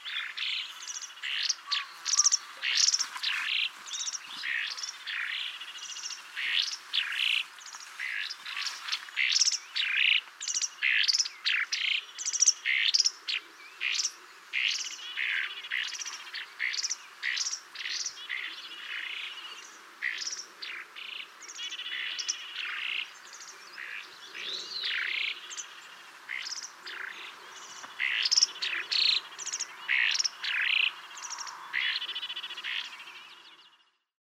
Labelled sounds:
Elliot's Laughingthrush (Trochalopteron elliotii)
- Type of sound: call